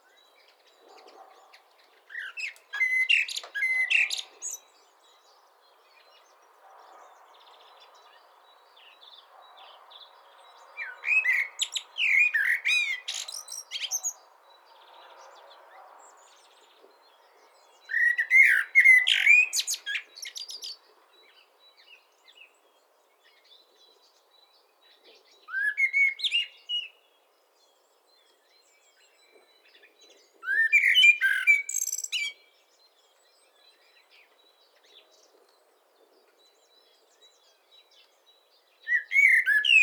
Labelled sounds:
Common Blackbird (Turdus merula)
- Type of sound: song